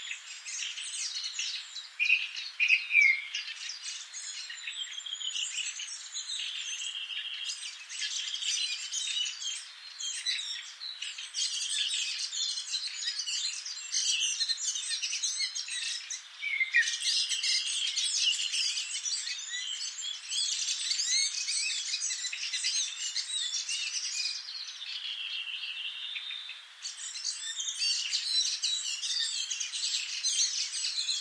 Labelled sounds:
Song Thrush (Turdus philomelos)
- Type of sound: song